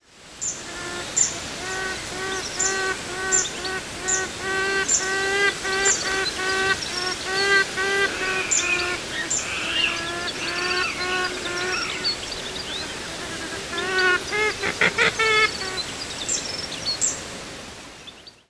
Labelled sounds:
Western Swamphen (Porphyrio porphyrio)
- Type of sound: song
- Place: Marjal dels Moros (Sagunt), Valencia, Comunidad Valenciana, Spain
- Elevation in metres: 0
- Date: 2020-06-30 11:44
- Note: Laguna con márgenes de vegetación palustre y Tamarix